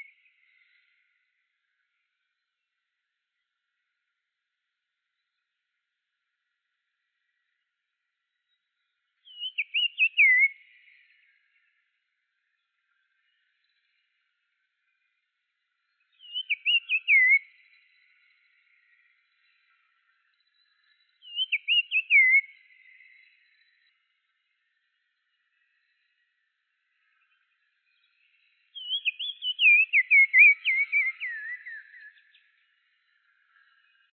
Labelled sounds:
Black-crowned Tchagra (Tchagra senegalus)
- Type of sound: song